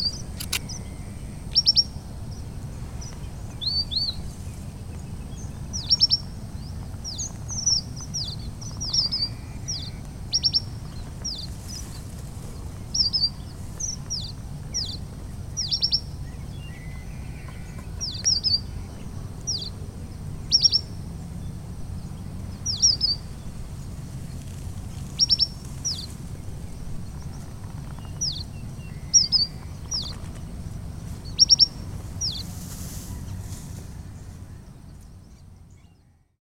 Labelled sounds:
Red Avadavat (Amandava amandava)
- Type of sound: song